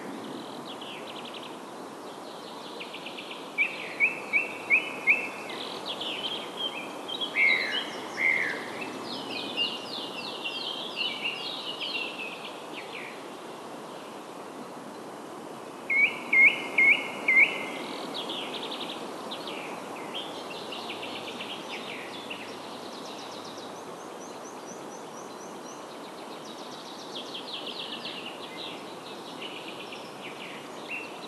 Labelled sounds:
Song Thrush (Turdus philomelos)
- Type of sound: song